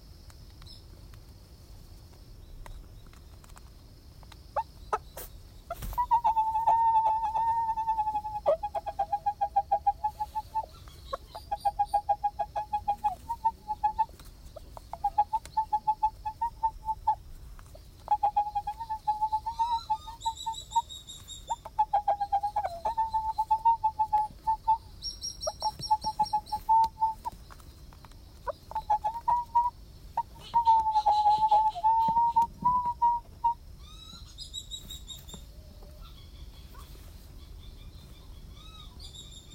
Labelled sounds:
White-necked Petrel (Pterodroma cervicalis)
- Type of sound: call